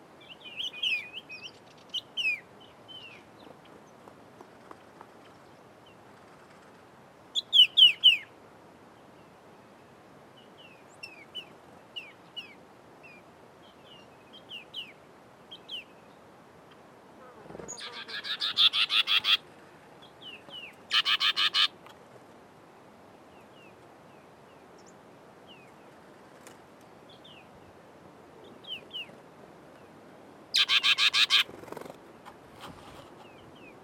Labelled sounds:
Grey Tit (Melaniparus afer)
- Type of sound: song
- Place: Aberdeen Plain, Western District, Eastern Cape, South Africa
- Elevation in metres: 460
- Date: 2019-10-05 08:30
- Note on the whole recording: Two Grey Tits seen foraging and singing in dry Acacia karoo trees in a drainage line in the drought-stricken southern Karoo